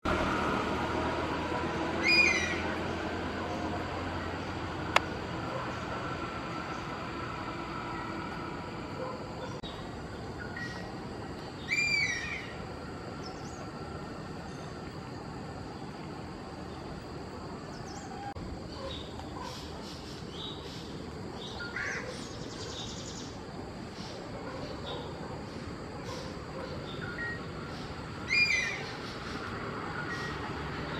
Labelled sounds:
Crested Honey Buzzard (Pernis ptilorhynchus)
- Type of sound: call
- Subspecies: ruficollis
- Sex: male
- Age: adult
- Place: Tiswadi (near Corlim), North Goa, Goa, India
- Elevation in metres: 0
- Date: 2021-12-07 07:30